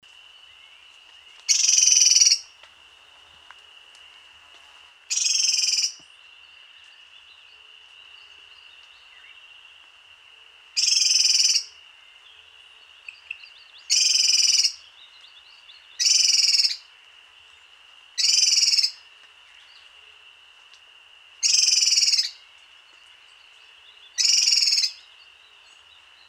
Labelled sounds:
Brown-rumped Tapaculo (Scytalopus latebricola)
- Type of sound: call
- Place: El Dorado lodge, Cumbre trail, Santa Marta, Magdalena, Colombia
- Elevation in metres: 2150
- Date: 2019-06-02 10:50
- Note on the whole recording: At least two but probably three individuals nearby